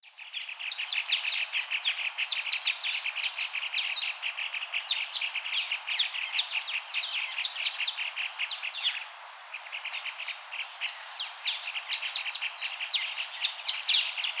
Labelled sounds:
Mountain Bulbul (Ixos mcclellandii)
- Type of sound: song
- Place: Jeep track 2km NE of Sun Ju, Doi Lang, Thailand
- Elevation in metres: 2100
- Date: 2014-02-02 14:00
- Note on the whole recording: Trail is evergreen forest with large flowering trees and occasional clearings